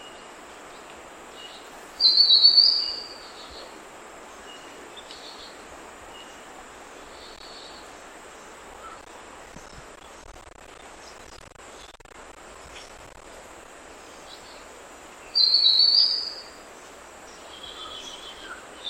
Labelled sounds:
Grey-headed Canary-flycatcher (Culicicapa ceylonensis)
- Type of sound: song
- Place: Borneo Rainforest Lodge, Danum Valley, Sabah, Borneo, Malaysia
- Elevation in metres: 170
- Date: 2015-01-15 10:30